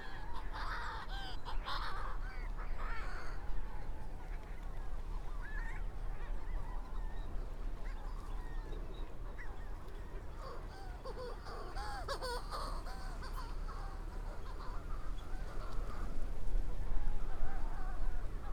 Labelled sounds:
Manx Shearwater (Puffinus puffinus)
- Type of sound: call